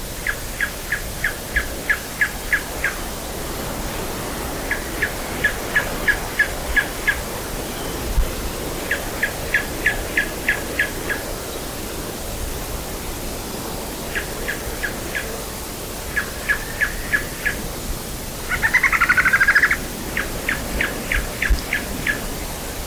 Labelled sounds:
Pectoral Antwren (Herpsilochmus pectoralis)
- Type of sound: song